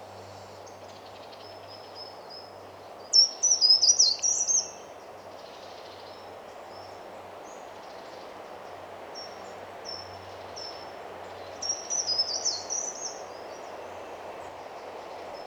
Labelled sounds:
Short-toed Treecreeper (Certhia brachydactyla)